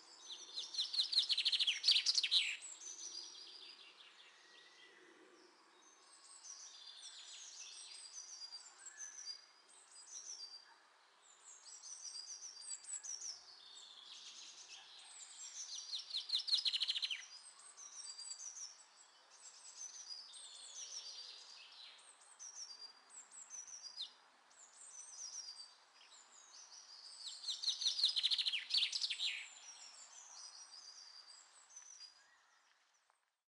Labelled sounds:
Common Chaffinch (Fringilla coelebs)
- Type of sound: song